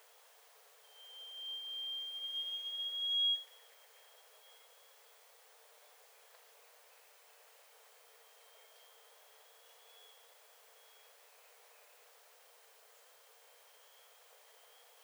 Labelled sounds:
Black-and-gold Cotinga (Lipaugus ater)
- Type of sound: song